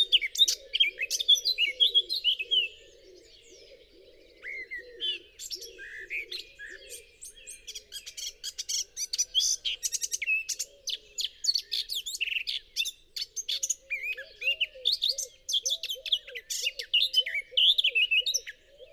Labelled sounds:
Eurasian Blackcap (Sylvia atricapilla)
- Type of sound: song